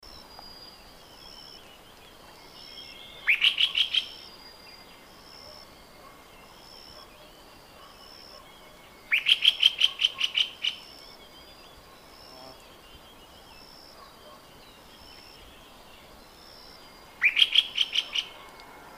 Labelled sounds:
Taiwan Scimitar Babbler (Pomatorhinus musicus)
- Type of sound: call
- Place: above Taroko, Taiwan
- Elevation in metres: 1400
- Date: 2009-04-20 14:00
- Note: Usually now recognised as a good species, Taiwan Scimitar-Babbler